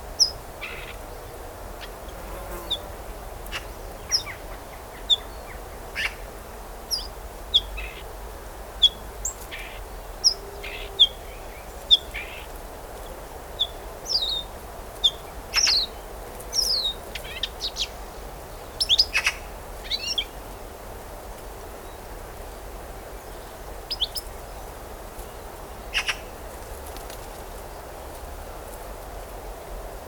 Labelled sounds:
Blyth's Reed Warbler (Acrocephalus dumetorum)
- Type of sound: song